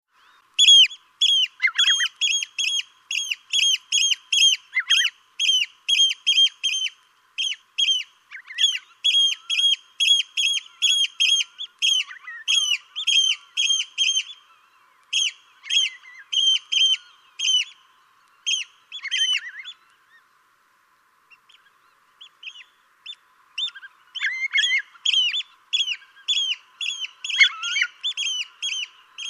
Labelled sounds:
Eurasian Oystercatcher (Haematopus ostralegus)
- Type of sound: alarm call
- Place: Segerstads fyr, Öland, Sweden
- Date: 2008-05-23